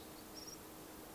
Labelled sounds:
European Serin (Serinus serinus)
- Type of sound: flight call
- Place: Gâvres, Morbihan, Bretagne, France
- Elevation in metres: 0
- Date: 2020-10-14 11:00